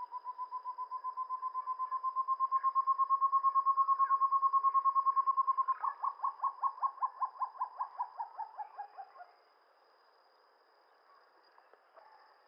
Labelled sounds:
Short-tailed Antthrush (Chamaeza campanisona)
- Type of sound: song